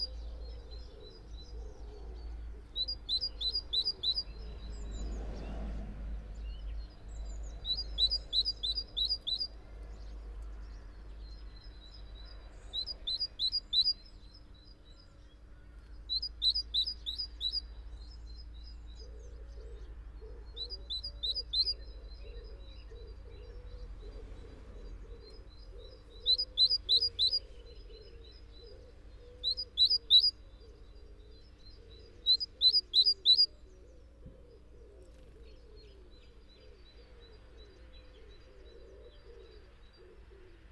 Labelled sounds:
Great Tit (Parus major)
- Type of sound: call
- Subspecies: newtoni
- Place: Ryedale District, (near Helperthorpe), North Yorkshire, England, United Kingdom
- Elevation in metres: 80
- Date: 2019-02-16 06:39